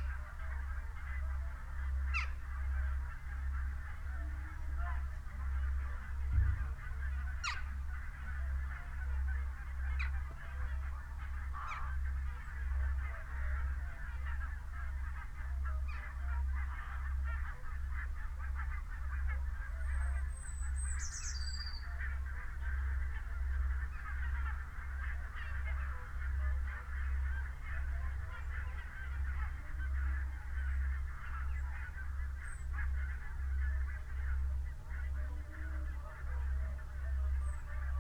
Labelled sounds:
Barnacle Goose (Branta leucopsis)